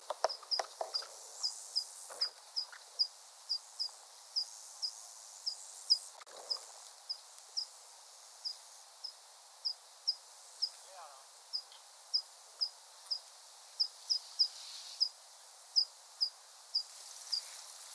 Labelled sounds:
Water Pipit (Anthus spinoletta)
- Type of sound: alarm call, call
- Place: Lées-Athas, Pyrénées-Atlantiques, Nouvelle-Aquitaine, France
- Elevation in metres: 1500
- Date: 2020-07-25 13:30
- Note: Alpine grasslands with rocks. Carrying feed for young